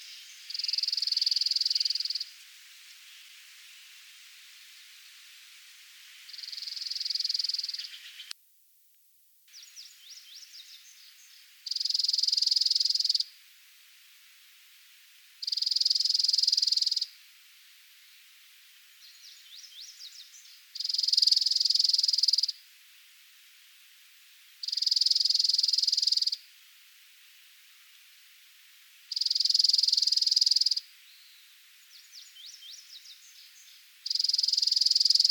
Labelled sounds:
Dark-eyed Junco (Junco hyemalis)
- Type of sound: song